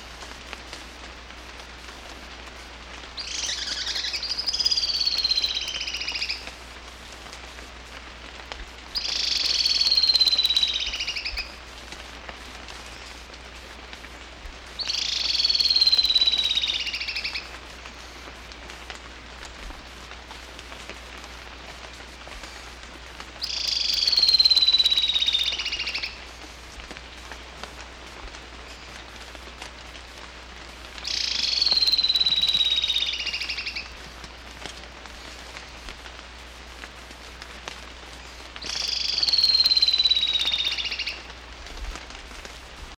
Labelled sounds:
Rufous-breasted Leaftosser (Sclerurus scansor)
- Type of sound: song